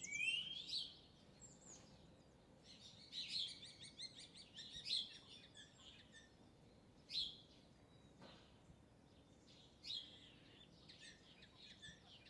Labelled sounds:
Common Starling (Sturnus vulgaris)